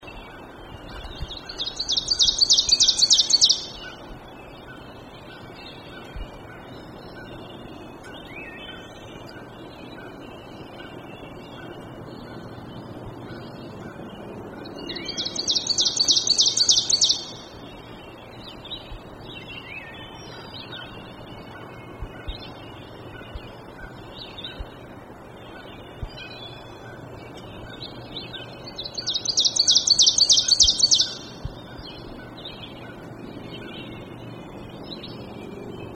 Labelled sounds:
Ovenbird (Seiurus aurocapilla)
- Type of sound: song
- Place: Chesterfield, VA, United States
- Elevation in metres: 100
- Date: 2006-04-22 06:30